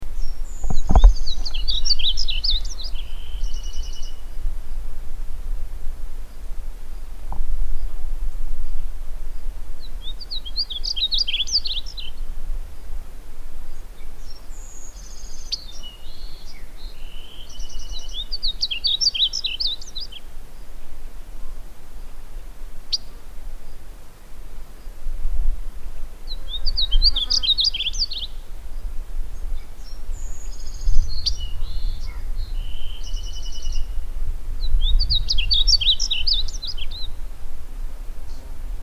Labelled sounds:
Painted Bunting (Passerina ciris)
- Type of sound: call, song
- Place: Cottonwood Canyon, Las Animas County, Colorado, United States
- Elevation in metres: 1500
- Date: 2013-05-27 11:22
- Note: Same individual as XC172746, but this time responding to playback. Signal amplified several dB. Habitat is semi-arid grassland and canyon riparian